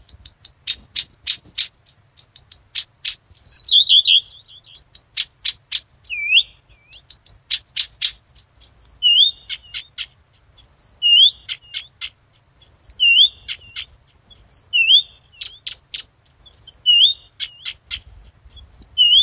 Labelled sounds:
Blyth's Reed Warbler (Acrocephalus dumetorum)